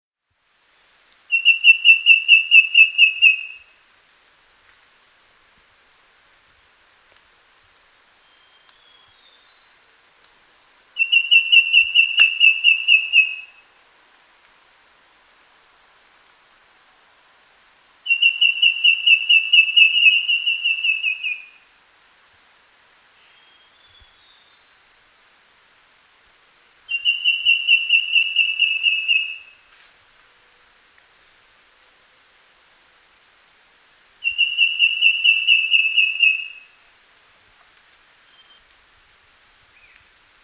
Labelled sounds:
Allpahuayo Antbird (Percnostola arenarum)